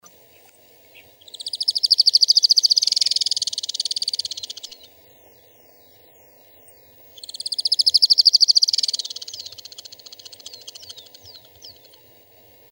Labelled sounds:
Long-tailed Cinclodes (Cinclodes pabsti)
- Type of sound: song
- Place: Urupema, Santa Catarina, Brazil
- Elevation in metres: 1400
- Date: 2013-01-11 08:30